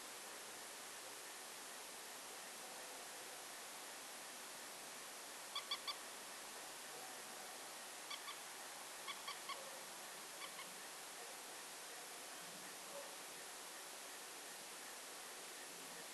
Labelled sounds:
Common Moorhen (Gallinula chloropus)
- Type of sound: Nocturnal Flight Call